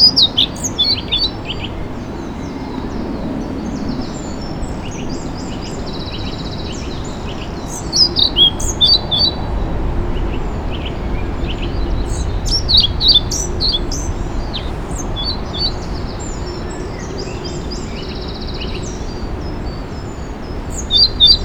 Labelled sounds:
European Pied Flycatcher (Ficedula hypoleuca)
- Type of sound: song